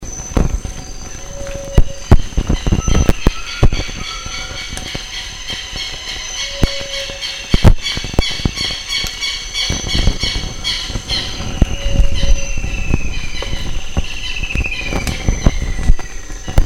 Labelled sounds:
Southern Lapwing (Vanellus chilensis)
- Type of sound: song
- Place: San Jose de Guaviare - Departamento del Guaviare, Colombia
- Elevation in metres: 50
- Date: 2012-06-26 13:33